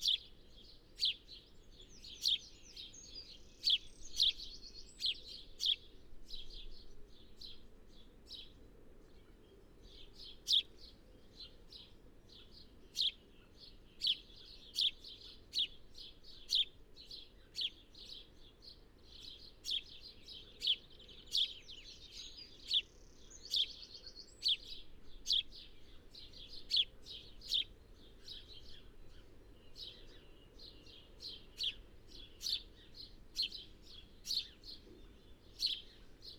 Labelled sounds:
House Sparrow (Passer domesticus)
- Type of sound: song